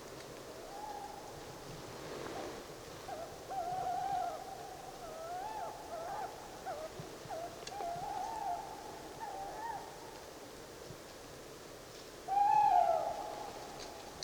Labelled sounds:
Tawny Owl (Strix aluco)
- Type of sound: song